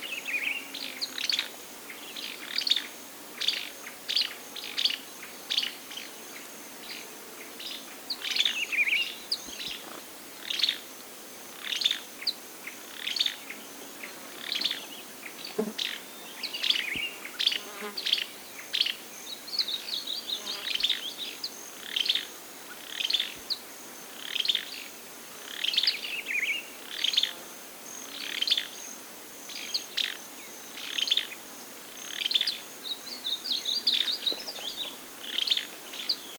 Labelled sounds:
Ultramarine Grosbeak (Cyanoloxia brissonii)
- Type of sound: song